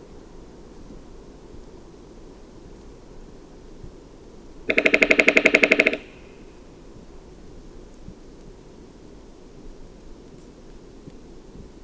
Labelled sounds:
Eurasian Three-toed Woodpecker (Picoides tridactylus)
- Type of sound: drumming